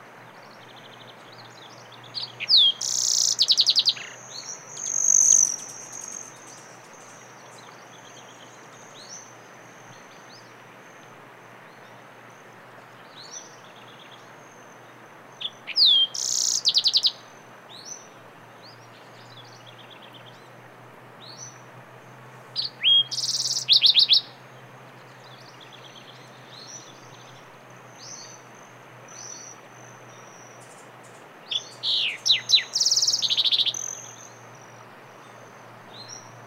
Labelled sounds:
Green-tailed Towhee (Pipilo chlorurus)
- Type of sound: song